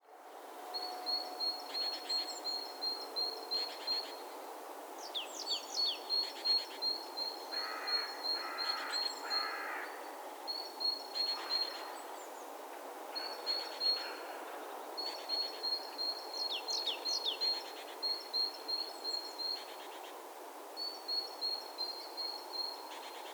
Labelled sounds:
Great Tit (Parus major)
- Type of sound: song
- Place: Bartholomäberg, Bludenz, Vorarlberg, Austria
- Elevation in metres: 900
- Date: 2022-02-09 11:00